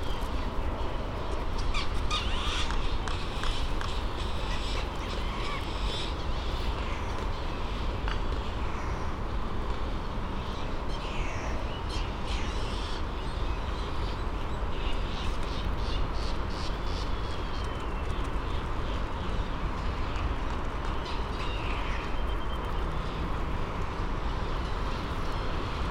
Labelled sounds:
Bonin Petrel (Pterodroma hypoleuca)